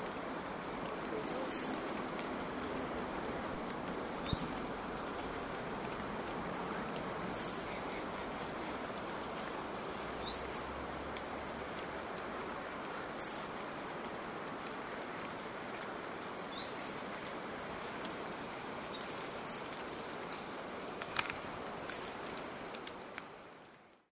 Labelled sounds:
Grey-browed Brushfinch (Arremon assimilis)
- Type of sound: song